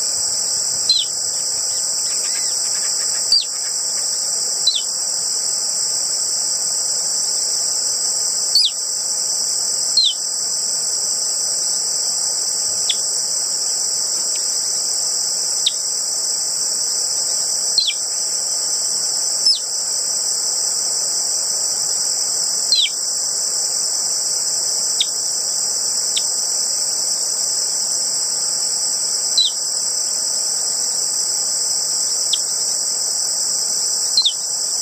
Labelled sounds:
Rufous-sided Crake (Laterallus melanophaius)
- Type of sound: call